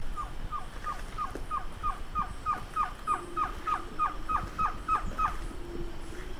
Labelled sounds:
Green-backed Trogon (Trogon viridis)
- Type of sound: song
- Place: Reserva Maycu, Nangaritza, Provincia de Zamora Chinchipe, Ecuador
- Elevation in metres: 1000
- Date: 2020-01-31 07:05